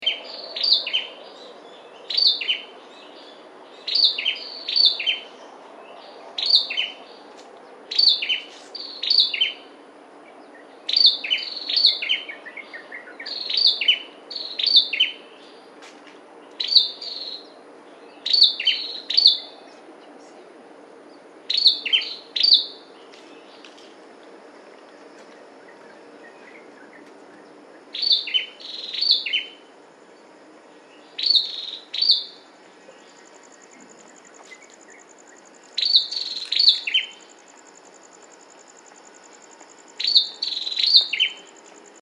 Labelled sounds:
Ashy Tailorbird (Orthotomus ruficeps)
- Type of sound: call
- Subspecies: cineraceus
- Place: Berlayer Creek, Singapore
- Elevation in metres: 5
- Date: 2017-03-19 18:30
- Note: calling in small mangrove strip by creek